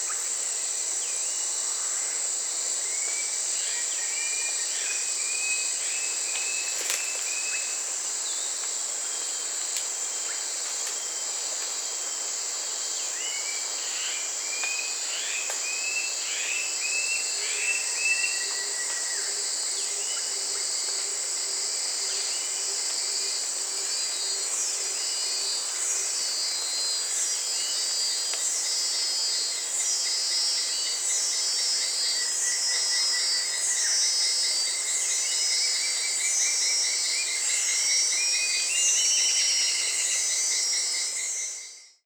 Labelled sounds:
Purplish Jacamar (Galbula chalcothorax)
- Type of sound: song
- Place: Reserva Natural Palmarí, Rio Javarí, AM, Brazil
- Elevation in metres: 80
- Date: 2020-09-22 10:00